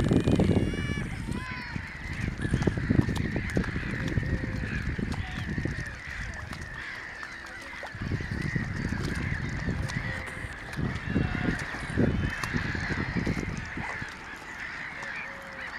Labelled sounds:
Mute Swan (Cygnus olor)
- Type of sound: call